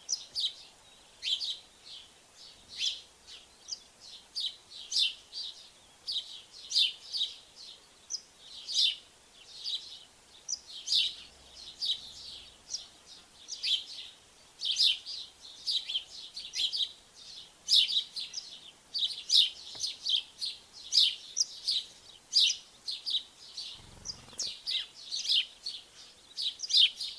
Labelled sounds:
House Sparrow (Passer domesticus)